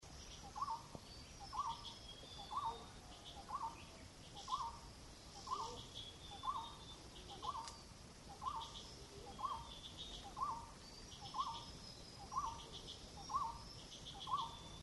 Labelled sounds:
Golden-throated Barbet (Psilopogon franklinii)
- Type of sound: call
- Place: Rashet Forest, Darjeeling, West Bengal, India
- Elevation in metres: 1700
- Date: 2016-06-03 08:03